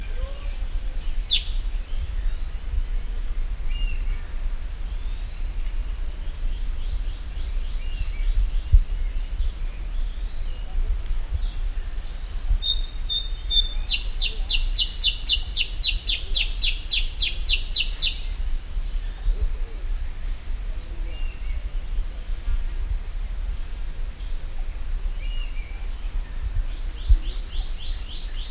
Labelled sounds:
Black-headed Bulbul (Brachypodius melanocephalos)
- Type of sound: call
- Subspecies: melanocephalos
- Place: Rawa Danau, Padarincang, Serang, Banten, Indonesia
- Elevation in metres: 90
- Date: 1988-09-23 11:24